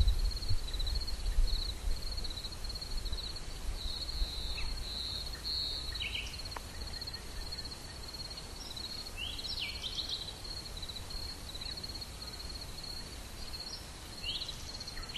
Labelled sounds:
Common Nightingale (Luscinia megarhynchos)
- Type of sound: song